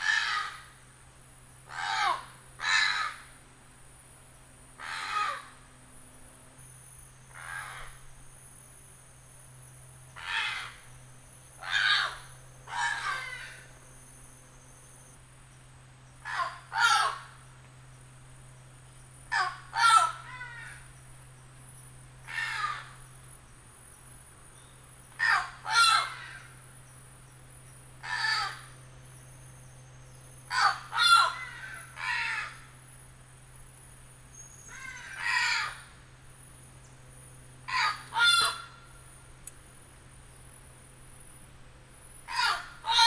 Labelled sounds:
Red-throated Caracara (Ibycter americanus)
- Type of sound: song